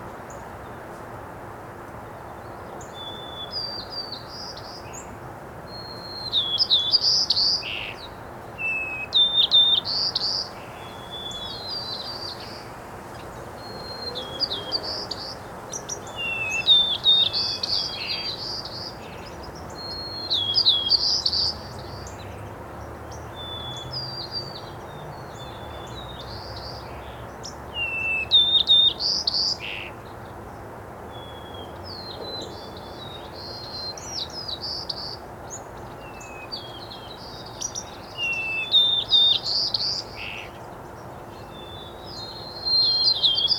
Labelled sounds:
White-crowned Sparrow (Zonotrichia leucophrys)
- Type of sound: song